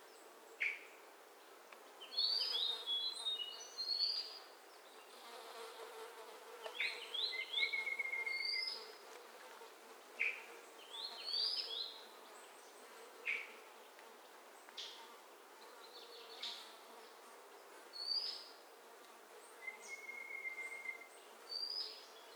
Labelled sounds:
Rufous-capped Babbler (Cyanoderma ruficeps)
- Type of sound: song